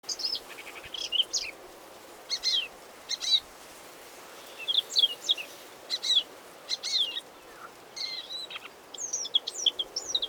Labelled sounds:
Paddyfield Warbler (Acrocephalus agricola)
- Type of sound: imitation: Accipiter badius cenchroides, Hirundo rustica, Saxicola
- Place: Novoe Arlanovo, Yalchiksky District, Chuvashia Republic, Russian Federation
- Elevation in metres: 120
- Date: 2023-06-17 20:00